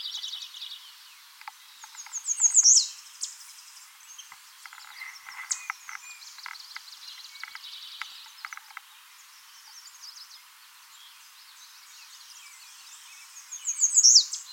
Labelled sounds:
American Redstart (Setophaga ruticilla)
- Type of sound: call